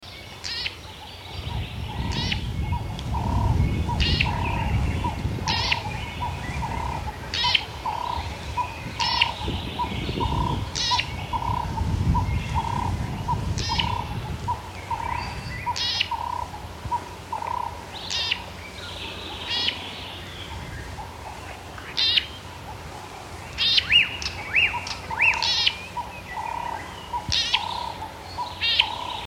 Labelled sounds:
Green-backed Camaroptera (Camaroptera brachyura)
- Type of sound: call
- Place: Pafuri Picnic Area-Kruger, Limpopo, South Africa
- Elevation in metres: 206
- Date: 2003-10-13